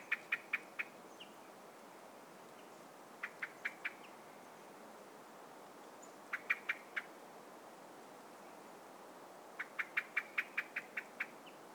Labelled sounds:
Common Blackbird (Turdus merula)